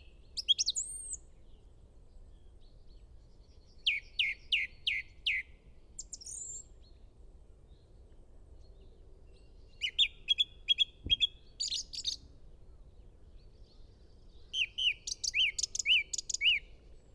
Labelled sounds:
Song Thrush (Turdus philomelos)
- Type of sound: song